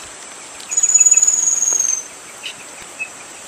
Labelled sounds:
White-barred Piculet (Picumnus cirratus)
- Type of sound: song
- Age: adult
- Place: Parque Estadual do Esphinillo Barra do Quaraí, Brazil
- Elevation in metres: 70
- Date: 2021-11-02 16:48